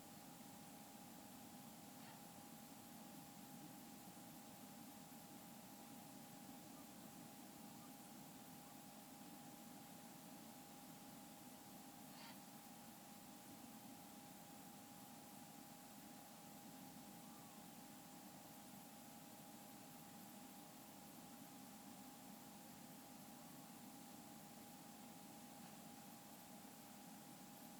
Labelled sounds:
Purple Heron (Ardea purpurea)
- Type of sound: nocturnal flight call
- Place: Thimbirigasyaya (near Colombo), Colombo, Western Province, Sri Lanka
- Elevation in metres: 10
- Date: 2020-04-17 23:00